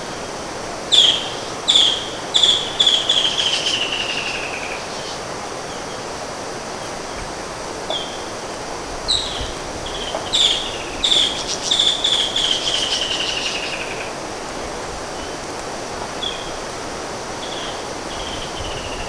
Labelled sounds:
Mangrove Kingfisher (Halcyon senegaloides)
- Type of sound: song